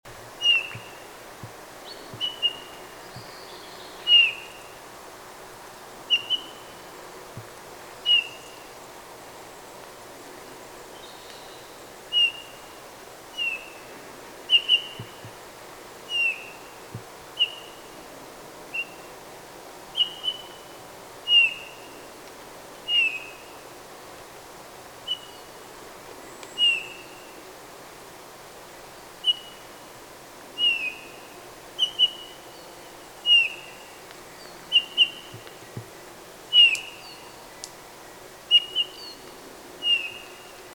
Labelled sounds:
Eurasian Bullfinch (Pyrrhula pyrrhula)
- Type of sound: song
- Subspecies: pileata
- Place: Eas Chia-aig, Loch Airceig, Na Ghaidhealtachd., United Kingdom
- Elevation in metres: 60
- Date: 2021-07-30 05:44